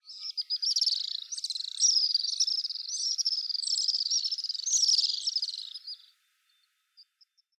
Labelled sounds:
Little Swift (Apus affinis)
- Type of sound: flight call
- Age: adult
- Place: City of Matlosana (near Klerksdorp), Southern DC, North West, South Africa
- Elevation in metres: 1300
- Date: 2022-03-21 15:00
- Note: Above grasslands in suburbia